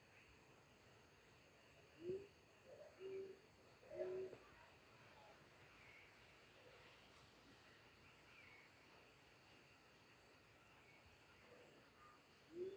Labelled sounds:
Black-billed Coucal (Centropus bernsteini)
- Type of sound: duet, song
- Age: adult
- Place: Lumi, Aitape-Lumi District, Sandaun Province, Papua New Guinea
- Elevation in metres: 500
- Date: 2023-07-19 19:05
- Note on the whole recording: Known pair. Observed in a garden area during dusk, sitting in tall grass and on a low branch (garden area)